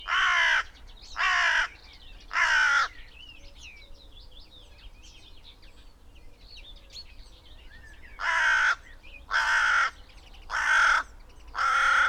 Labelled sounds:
Carrion Crow (Corvus corone)
- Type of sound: call
- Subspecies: corone
- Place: Ryedale District (near Helperthorpe), North Yorkshire, England, United Kingdom
- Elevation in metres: 90
- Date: 2020-05-05 05:51